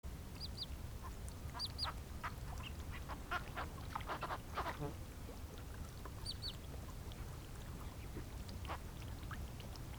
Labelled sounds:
Ruff (Calidris pugnax)
- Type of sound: call
- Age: juvenile
- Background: Ruff (Calidris pugnax)
- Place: Novocheboksarsk, gorod Novocheboksarsk, Chuvash Republic, Russian Federation
- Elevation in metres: 60
- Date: 2015-08-29 10:00